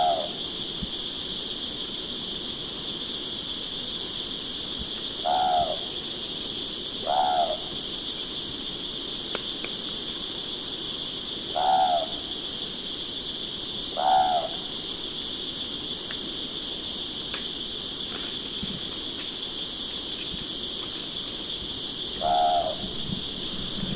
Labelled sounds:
Andaman Hawk-Owl (Ninox affinis)
- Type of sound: song